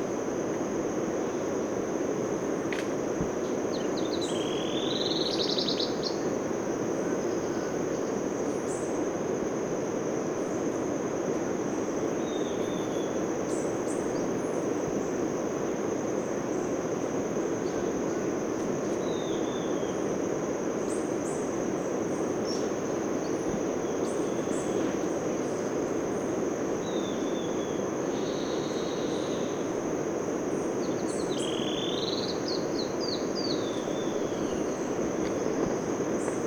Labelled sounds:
Foothill Elaenia (Myiopagis olallai)
- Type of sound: song